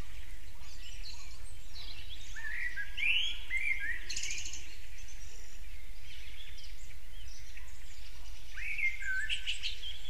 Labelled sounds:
Common Blackbird (Turdus merula)
- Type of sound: song